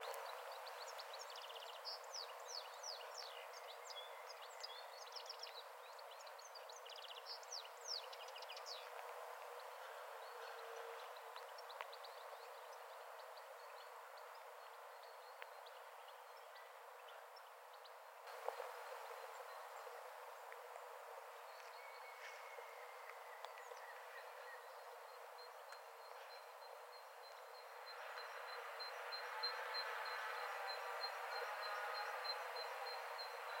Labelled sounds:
European Goldfinch (Carduelis carduelis)
- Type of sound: & ?, song
- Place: Bobingen / Schwettinger -in Bayern, Germany
- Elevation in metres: 516
- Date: 2021-02-20